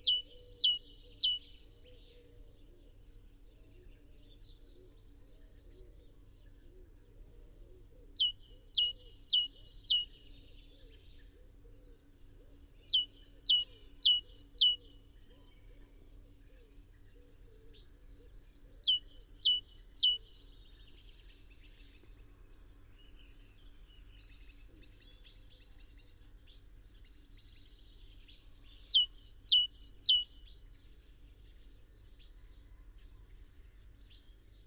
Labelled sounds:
Great Tit (Parus major)
- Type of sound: song